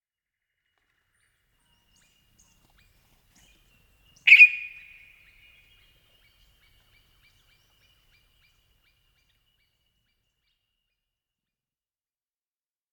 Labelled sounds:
Grey Shrikethrush (Colluricincla harmonica)
- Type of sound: call
- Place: Blue Mountains National Park South, New South Wales, Australia
- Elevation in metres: 600
- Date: 2015-05-17 08:30